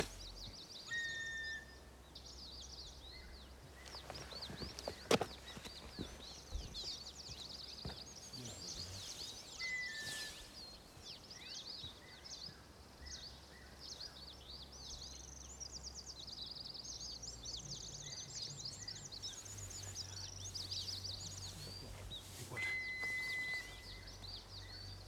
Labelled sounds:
Chinese Monal (Lophophorus lhuysii)
- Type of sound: song
- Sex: male
- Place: Balang Shan, Wolong, Sichuan, China
- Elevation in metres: 3600
- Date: 2022-06-16 6:09